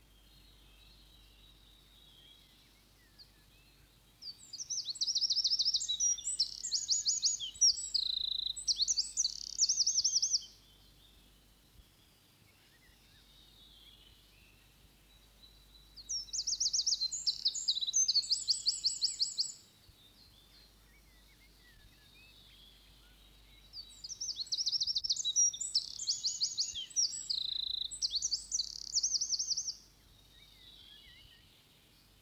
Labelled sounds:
Eurasian Wren (Troglodytes troglodytes)
- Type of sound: song